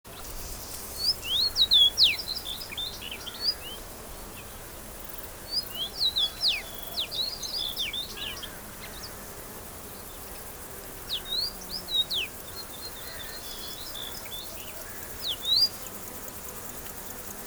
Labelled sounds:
Common Rosefinch (Carpodacus erythrinus)
- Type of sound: song
- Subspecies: erythrinus
- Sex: male
- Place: Staroye Kotyakovo, Batyrevskiy rayon, Chuvashia Republic, Russian Federation
- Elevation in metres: 110
- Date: 2014-06-24 13:30